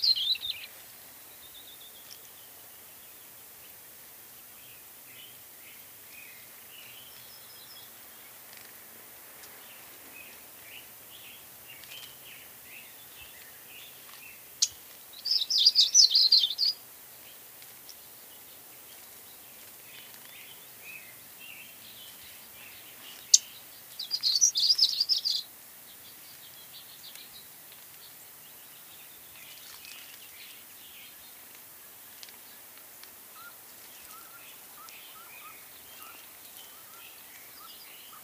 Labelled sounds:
Black-throated Grey Warbler (Setophaga nigrescens)